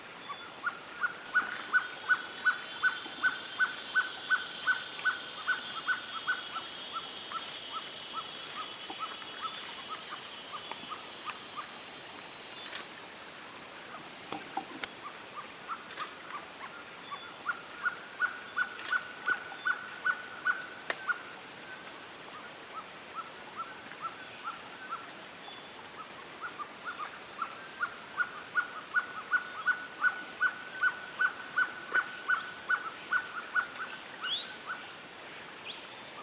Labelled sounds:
Amazonian Trogon (Trogon ramonianus)
- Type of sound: song
- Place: Ponte dos incapazes, Porto Velho, Rondônia, Brazil
- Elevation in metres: 90
- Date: 2023-08-05 8:31